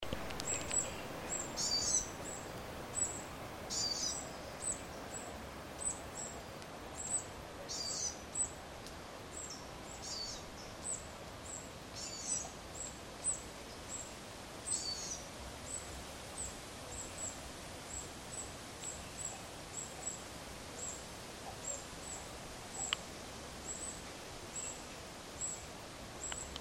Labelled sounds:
Collared Sunbird (Hedydipna collaris)
- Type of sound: begging call
- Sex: male
- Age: juvenile
- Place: Thigiri Forest, Nairobi, Kenya
- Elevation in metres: 1700
- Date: 2013-02-23 12:30
- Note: Juveniles begging for food